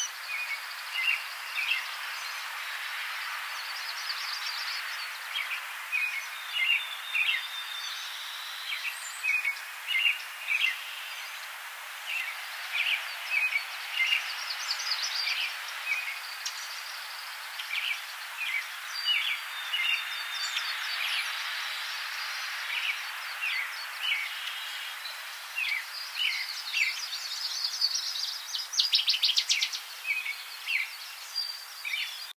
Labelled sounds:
Northern Waterthrush (Parkesia noveboracensis)
- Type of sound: song